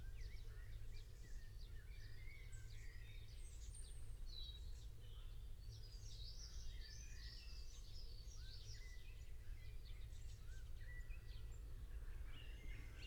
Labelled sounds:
Song Thrush (Turdus philomelos)
- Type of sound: song